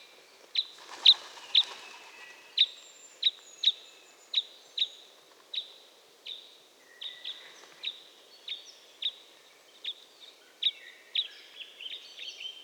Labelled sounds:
Red Crossbill (Loxia curvirostra)
- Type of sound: flight call
- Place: Bellefontaine, Jura, Bourgogne-Franche-Comté, France
- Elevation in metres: 1300
- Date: 2021-04-19 06:30